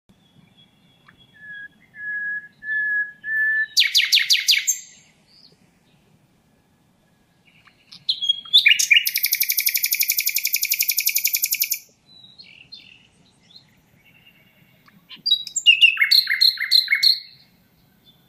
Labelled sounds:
Common Nightingale (Luscinia megarhynchos)
- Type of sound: song
- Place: Müggelspree-Löcknitzer Wald- und Seengebiet (near Spreenhagen), Brandenburg, Germany
- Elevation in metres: 40
- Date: 2015-04-26 04:50